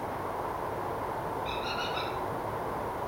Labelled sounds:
Common Moorhen (Gallinula chloropus)
- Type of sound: NFC, Nocturnal Flight Call, call, flight call
- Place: Rochefort, Charente-Maritime, Nouvelle-Aquitaine, France
- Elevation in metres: 0
- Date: 2019-04-25 23:00
- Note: NFC, Nocturnal Migration, Night Flight Call